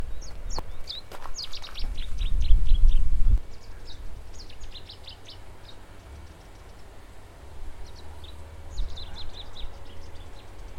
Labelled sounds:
Cetti's Warbler (Cettia cetti)
- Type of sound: song
- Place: Alt Camp (near El Pla de Santa Maria), Tarragona, Catalunya, Spain
- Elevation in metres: 320
- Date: 2020-09-09 11:00